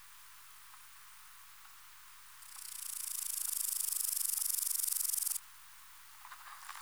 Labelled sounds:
Omocestus haemorrhoidalis
- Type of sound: calling song
- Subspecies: haemorrhoidalis
- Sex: male
- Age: adult
- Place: Töv Aimag, bewaldete Hügel, ca. 20 km nördl. Tereldsch, Mongolia
- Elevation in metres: 1850
- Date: 1997-08-15 17:30
- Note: Filename: omohae02.wav; light: in sunlight; tape no.: S97/1; oder CHA034; Temperatur geschaetzt